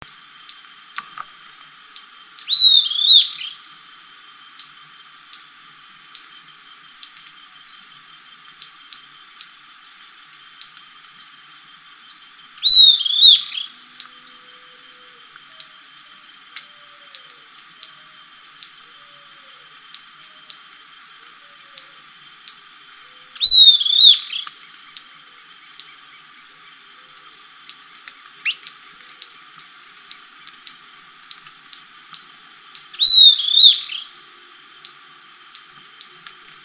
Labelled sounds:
Southern Antpipit (Corythopis delalandi)
- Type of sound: song
- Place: Angatuba, São Paulo, Brazil
- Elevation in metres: 600
- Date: 2016-06-17 06:30
- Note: FCF0988 - Fonoteca Casa da Floresta